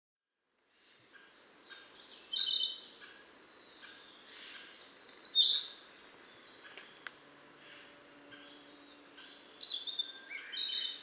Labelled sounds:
Narcissus Flycatcher (Ficedula narcissina)
- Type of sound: song
- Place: Karuizawa forest, Nagano Prefecture, Japan
- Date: 2015-05-17 17:00